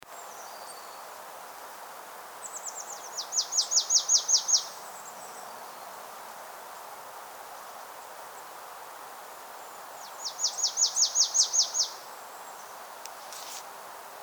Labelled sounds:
Marsh Tit (Poecile palustris)
- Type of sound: call
- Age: adult
- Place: Mostek dębiński (near Poznań), Poznań, wielkopolskie, Poland
- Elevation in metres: 60
- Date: 2021-01-22 07:30